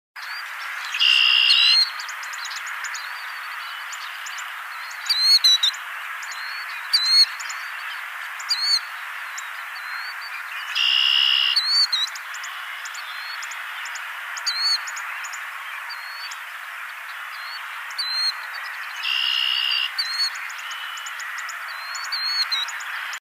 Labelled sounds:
Killdeer (Charadrius vociferus)
- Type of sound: call
- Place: Orland Grassland, Cook County, Illinois, United States
- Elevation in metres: 220
- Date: 2016-04-17 06:00